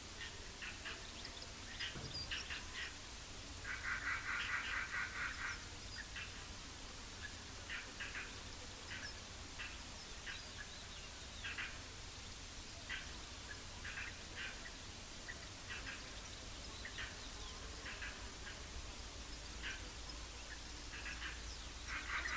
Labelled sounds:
European Roller (Coracias garrulus)
- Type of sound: call